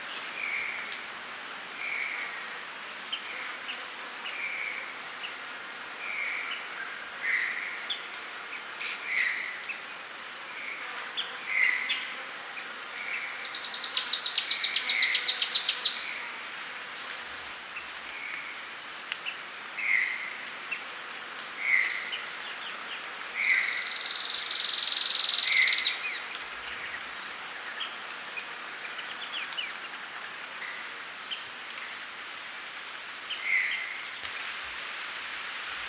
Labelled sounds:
Orange-bellied Antwren (Terenura sicki)